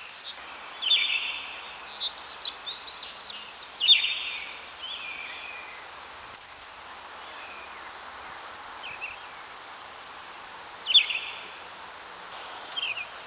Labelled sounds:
Blackstart (Oenanthe melanura)
- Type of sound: song